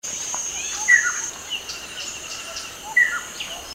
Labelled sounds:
Black-winged Oriole (Oriolus nigripennis)
- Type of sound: song
- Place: Mount Cameroon, Cameroon
- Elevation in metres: 1400
- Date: 2012-03-27
- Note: singing from the upper canopy